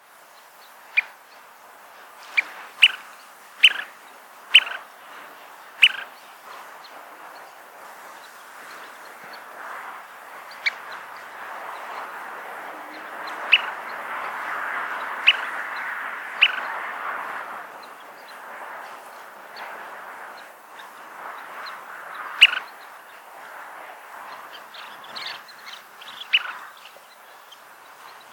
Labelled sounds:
Kentish Plover (Charadrius alexandrinus)
- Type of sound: call
- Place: Hyères, Var, Provence-Alpes-Côte d'Azur, France
- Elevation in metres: 0
- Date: 2017-04-28 09:00